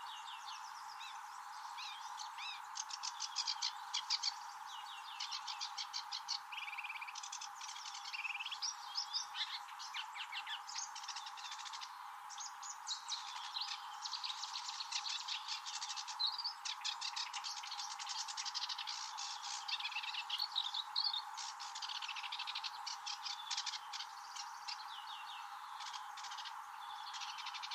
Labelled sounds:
Sedge Warbler (Acrocephalus schoenobaenus)
- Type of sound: song